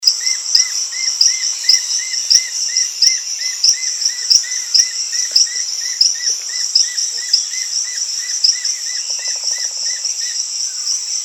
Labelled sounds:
Rufous-capped Nunlet (Nonnula ruficapilla)
- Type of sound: song
- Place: Oceania, Madre de Dios, Peru
- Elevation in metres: 300
- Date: 2011-11-15 07:05
- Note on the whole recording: Response to whistled imitation from a bird perched about 2-3m up in overgrown Citrus patch with Guadua